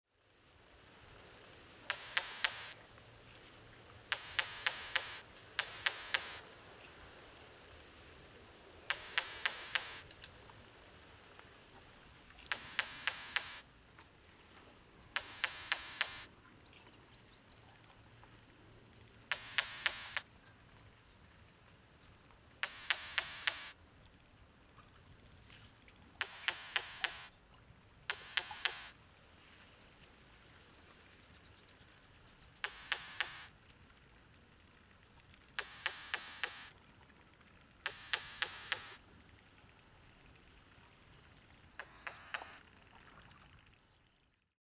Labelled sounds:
Papyrus Gonolek (Laniarius mufumbiri)
- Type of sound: song
- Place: Mabamba Swamp, Uganda
- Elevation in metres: 1100
- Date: 2018-08-03 16:00
- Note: songs in response to playback from the same bird as in XC430500